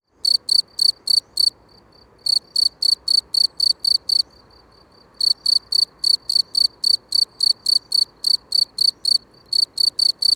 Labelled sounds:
Field Cricket (Gryllus campestris)
- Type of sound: calling song
- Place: Sainte-Marie-de-Ré, Charente-Maritime, Nouvelle-Aquitaine, France
- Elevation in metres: 10
- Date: 2024-04-27 16:40